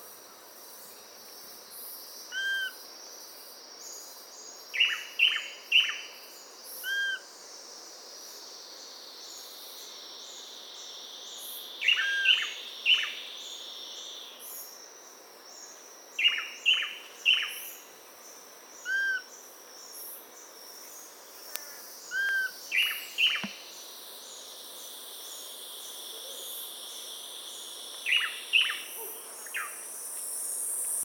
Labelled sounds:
Blue Manakin (Chiroxiphia caudata)
- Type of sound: song